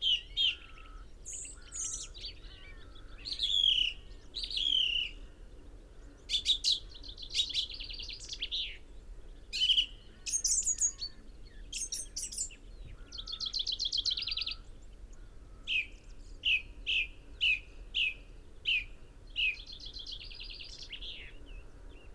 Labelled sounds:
Song Thrush (Turdus philomelos)
- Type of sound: song